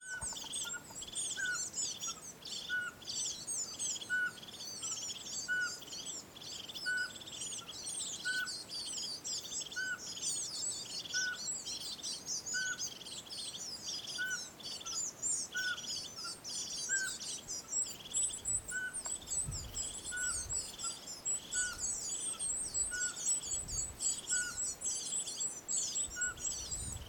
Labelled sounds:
Eurasian Pygmy Owl (Glaucidium passerinum)
- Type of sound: song
- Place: Valle d'Aosta, Italy
- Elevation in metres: 1635
- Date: 2017-11-22 15:00